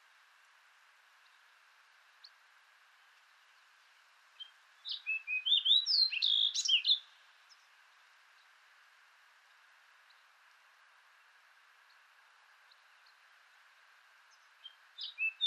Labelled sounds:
Slate-colored Fox Sparrow (Passerella schistacea)